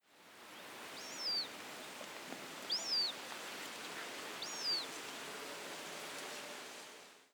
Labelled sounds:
Western Marsh Harrier (Circus aeruginosus)
- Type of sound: flight call
- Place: Gmina Osieczna (near Osieczna), leszczyński, Wielkopolskie, Poland
- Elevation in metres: 70
- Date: 2021-08-06 17:20